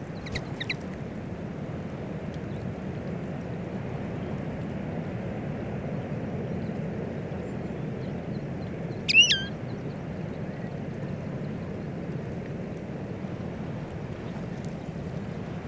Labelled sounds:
Common Linnet (Linaria cannabina)